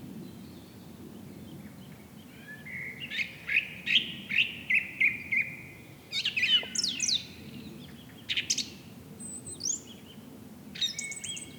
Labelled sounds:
Song Thrush (Turdus philomelos)
- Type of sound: song